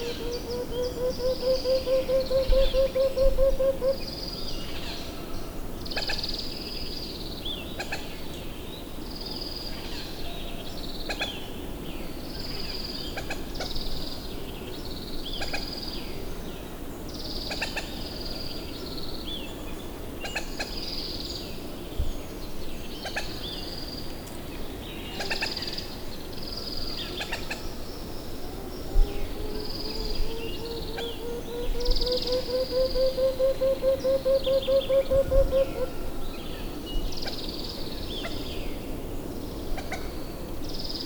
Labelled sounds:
Chestnut-throated Huet-huet (Pteroptochos castaneus)